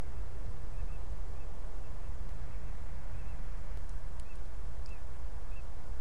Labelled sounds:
Eurasian Teal (Anas crecca)
- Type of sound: call
- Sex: male
- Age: adult
- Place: Carolles, Manche, Normandie, France
- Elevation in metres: 60
- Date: 2022-11-30 20:50